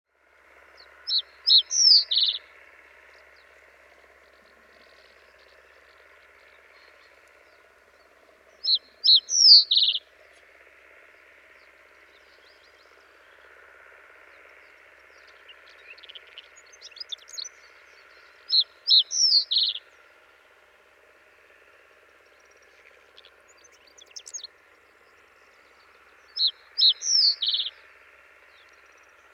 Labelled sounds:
Common Reed Bunting (Emberiza schoeniclus)
- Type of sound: song
- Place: Gmina Baranów (near Baranów), powiat grodziski, Mazowieckie, Poland
- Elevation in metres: 90
- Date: 2022-04-27 20:00